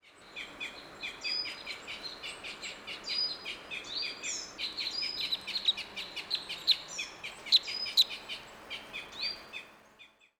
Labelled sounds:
Red Crossbill (Loxia curvirostra)
- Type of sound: call, flight call
- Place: Holme Styes planatation, West Yorkshire, United Kingdom
- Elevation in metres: 380
- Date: 2024-03-12 11:40
- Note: Type N6 excitement calls in background, with N8 and N3 flight calls towards end of recording